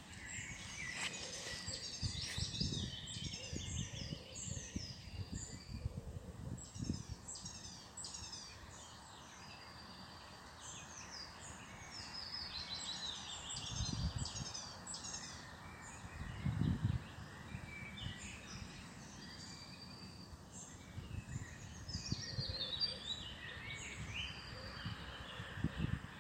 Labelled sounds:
Great Tit (Parus major)
- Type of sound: song